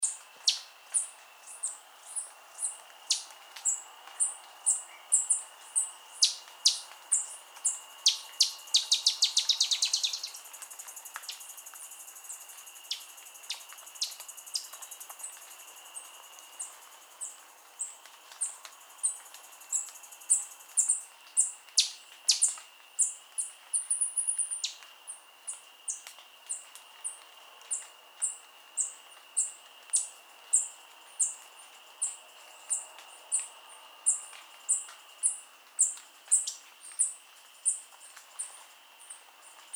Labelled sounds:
Common Bush Tanager (Chlorospingus flavopectus)
- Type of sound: song
- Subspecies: hiaticolus
- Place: ECOAN Lodge, Abra Patricia, San Martin, Peru
- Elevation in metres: 2200
- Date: 2014-08-05 18:00